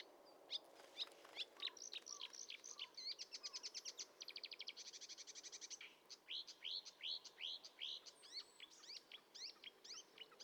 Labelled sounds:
Marsh Warbler (Acrocephalus palustris)
- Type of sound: alarm call